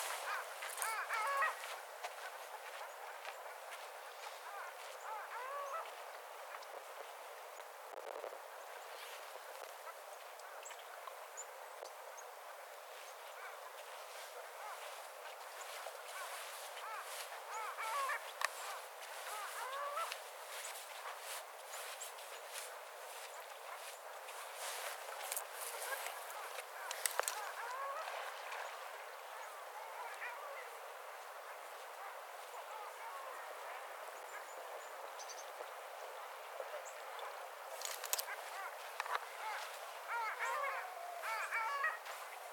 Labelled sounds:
Long-tailed Duck (Clangula hyemalis)
- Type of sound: song
- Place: Barnegat Light, Ocean County, New Jersey, United States
- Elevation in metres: 0
- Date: 2022-02-21 09:00